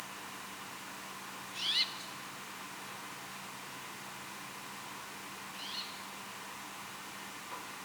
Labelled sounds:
Brambling (Fringilla montifringilla)
- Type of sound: nocturnal flight call
- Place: Skanörs södra stadspark, Vellinge Municipality, Skåne län, Sweden
- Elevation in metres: 0
- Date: 2020-09-23 05:52